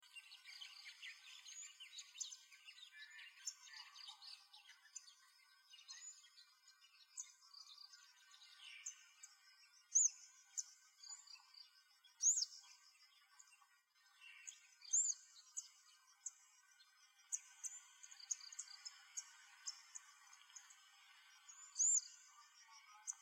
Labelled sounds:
Olive-backed Sunbird (Cinnyris jugularis)
- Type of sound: call
- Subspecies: infrenatus
- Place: Melai One, Wangi-Wangi Island, Wakatobi Regency, South East Sulawesi, Indonesia
- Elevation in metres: 10
- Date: 2010-07-12 07:00